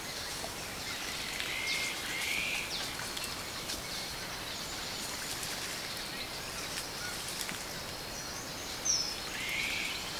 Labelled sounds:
Iberian Magpie (Cyanopica cooki)
- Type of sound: call
- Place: Santa Maria, Tavira, Faro, Portugal
- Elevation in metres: 10
- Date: 2019-03-29 18:42
- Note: Gravador / Recorder - Zoom H1n - Microfones imbutidos - Built-in microphones Gravação feita em ribeiro ladeado por canaviais. / Recording made in a brook flanked by reeds